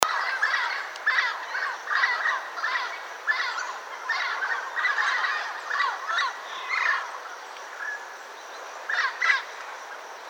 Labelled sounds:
Red-browed Amazon (Amazona rhodocorytha)
- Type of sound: call
- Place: União Biological Reserve, Casimiro de Abreu / Rio das Ostras, Rio de Janeiro, Brazil
- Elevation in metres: 50
- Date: 2015-04-22 16:43